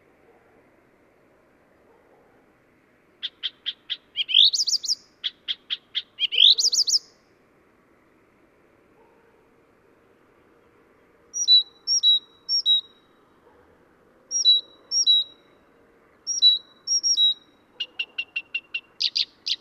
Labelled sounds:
Blyth's Reed Warbler (Acrocephalus dumetorum)
- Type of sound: song